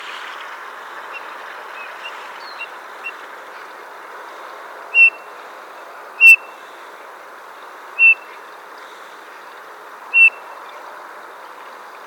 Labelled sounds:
Eurasian Bullfinch (Pyrrhula pyrrhula)
- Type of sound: call, song, subsong
- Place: Hägendorf, Olten, Solothurn, Switzerland
- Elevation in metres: 500
- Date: 2018-01-13 09:25